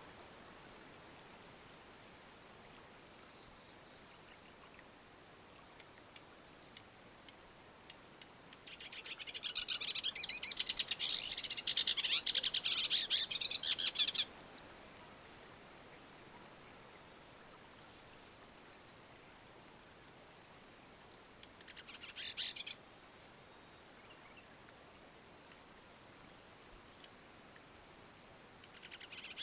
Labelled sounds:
Sykes's Warbler (Iduna rama)
- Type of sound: song